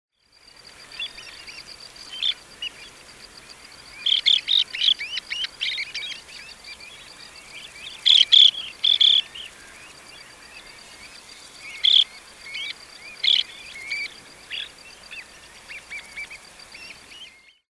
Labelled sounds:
Baird's Sandpiper (Calidris bairdii)
- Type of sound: call, flight call
- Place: Twin Lakes Golf Course, Willcox, Arizona, United States
- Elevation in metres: 1300
- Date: 2019-08-01 15:42
- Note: dozens present in spread-out feeding flock, various vocalizations